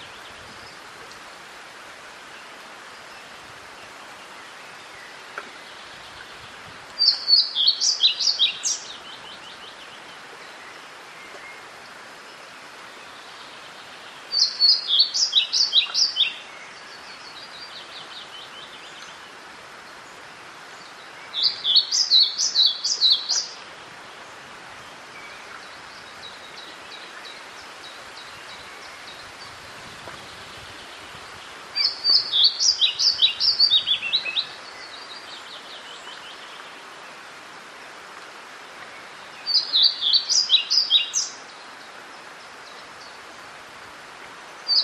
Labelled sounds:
European Pied Flycatcher (Ficedula hypoleuca)
- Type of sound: song